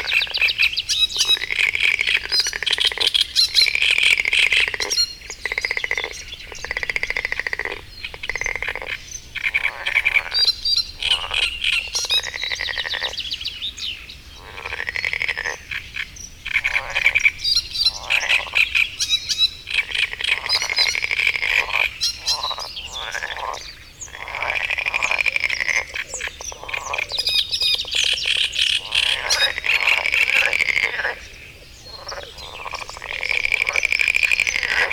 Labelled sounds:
Marsh Frog (Pelophylax ridibundus)
- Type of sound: advertisement call